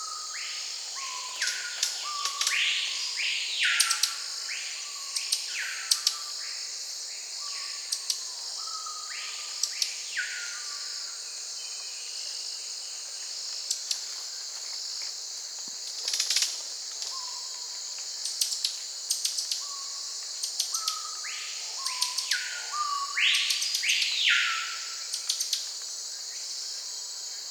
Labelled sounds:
Green-and-rufous Kingfisher (Chloroceryle inda)
- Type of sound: call, flight call
- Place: Reserva Natural Palmarí, Rio Javarí, AM, Brazil
- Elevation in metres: 80
- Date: 2018-09-11 10:30